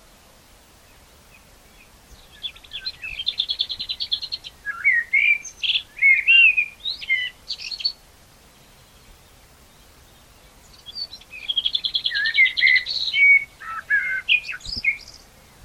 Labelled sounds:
Common Blackbird (Turdus merula)
- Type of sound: song